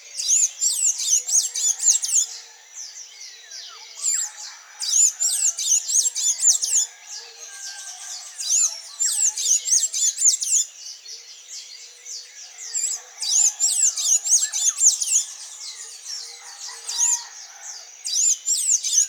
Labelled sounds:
Blue-grey Tanager (Thraupis episcopus)
- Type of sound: song
- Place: Mana Dulce, Cundinamarca, Colombia
- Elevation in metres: 380
- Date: 2020-04-04 06:00